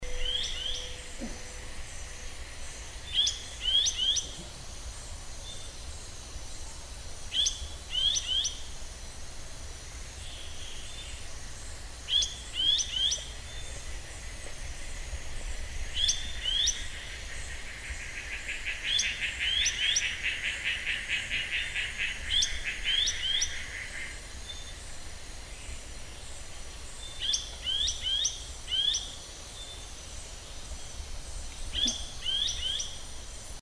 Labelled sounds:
Buff-vented Bulbul (Iole crypta)
- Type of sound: call
- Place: Khao Pra - Bang Khram Wildlife Sanctuary, Tambon Khlong Thom Nuea, Amphoe Khlong Thom, Chang Wat Krabi, Thailand
- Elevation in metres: 50
- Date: 2013-08-09 17:30